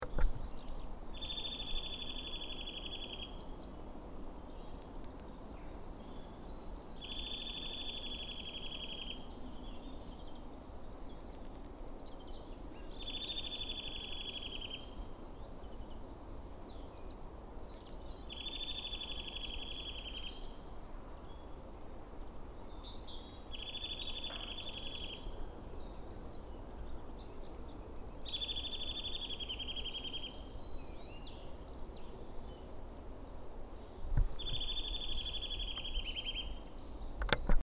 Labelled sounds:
Eurasian Nuthatch (Sitta europaea)
- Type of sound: song
- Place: Great Britain, Nottinghamshire, England, United Kingdom
- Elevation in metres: 70
- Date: 2020-03-02 09:00